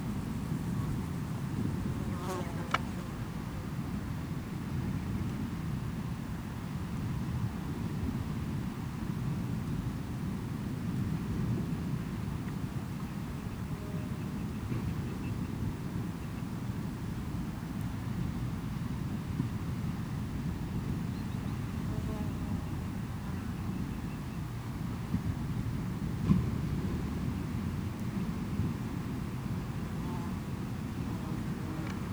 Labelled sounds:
Italian Dune Grasshopper (Omocestus uvarovi)
- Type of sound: calling song